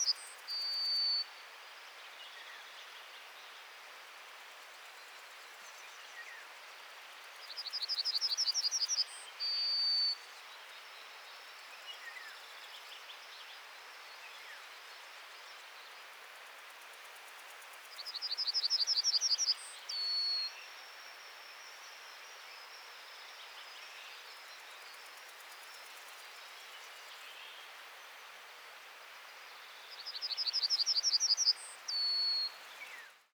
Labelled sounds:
Yellowhammer (Emberiza citrinella)
- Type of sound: song